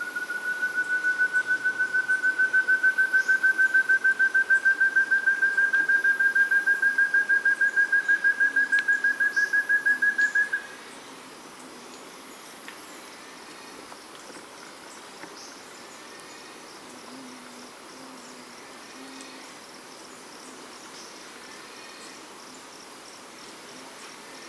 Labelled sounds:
Cryptic Antthrush (Chamaeza meruloides)
- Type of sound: song